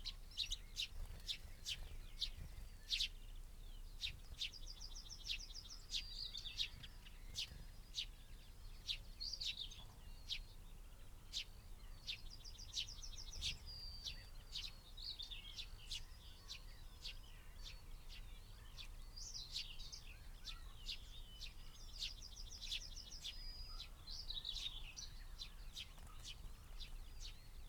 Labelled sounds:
Common Whitethroat (Curruca communis)
- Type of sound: song